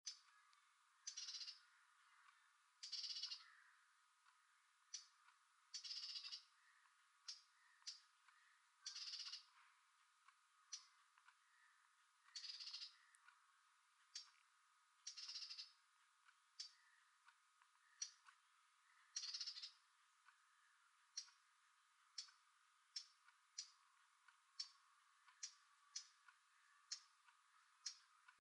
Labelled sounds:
Lesser Whitethroat (Curruca curruca)
- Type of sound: call
- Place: Clement Town, Dehradun, Uttarakhand, India
- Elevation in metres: 600
- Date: 2017-12-07 07:00
- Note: Recording was edited to filter out low-frequency hum of traffic noise and hiss. Bird was in a suburban garden, moving about around 1.5m high, in the foliage of a cultivated Curry-Leaf tree (Murraya koenigii). Bird appeared to be flitting from branch to branch, foraging. Sex unknown. Cool morning (12-13 degrees C)